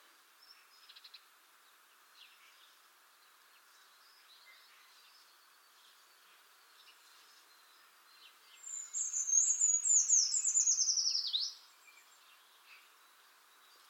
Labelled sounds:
Eurasian Treecreeper (Certhia familiaris)